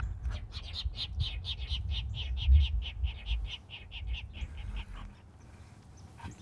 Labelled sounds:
Virginia Rail (Rallus limicola)
- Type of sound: call
- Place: 1 (near Elm Grove), Bossier Parish, Louisiana, United States
- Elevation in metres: 40
- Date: 2013-01-04 10:19
- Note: 2 individuals simultaneously in response to clap or playback. Count 5 in immediate area- 12 for day across 7.2 mile survey area for Louisiana Winter Bird Atlas- vs only 2 Sora that day. With Hubert Hervey